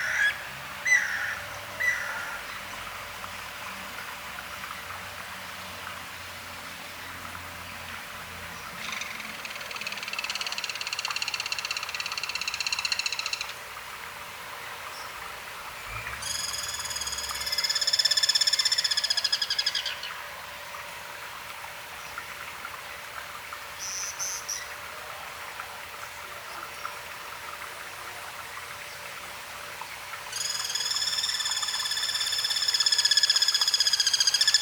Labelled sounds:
Guira Cuckoo (Guira guira)